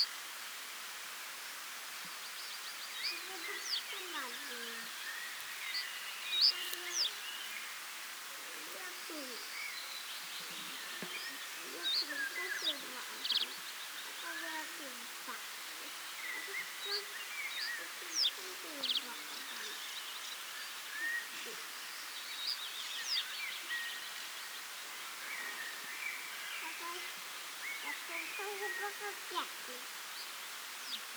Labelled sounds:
Common Reed Bunting (Emberiza schoeniclus)
- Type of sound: song